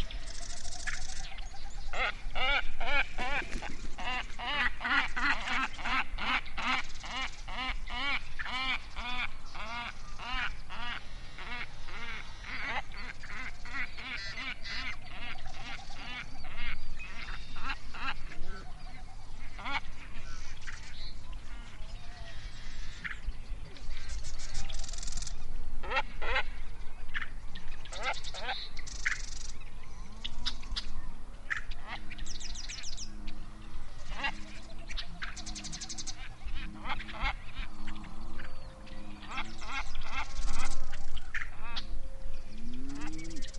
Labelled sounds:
White-faced Ibis (Plegadis chihi)
- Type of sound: alarm call